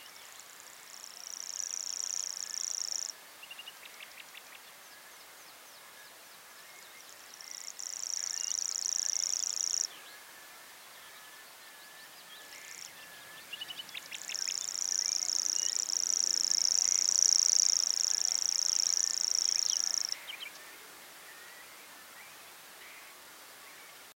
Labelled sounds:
Common Grasshopper Warbler (Locustella naevia)
- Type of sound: song